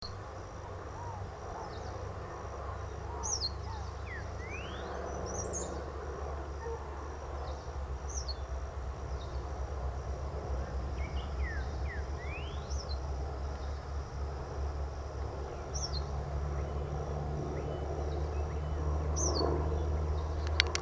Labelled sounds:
Grey-crowned Yellowthroat (Geothlypis poliocephala)
- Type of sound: call
- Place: El Tizatillo, near Tegucigalpa, Honduras
- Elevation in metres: 1300
- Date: 2016-06-19 07:00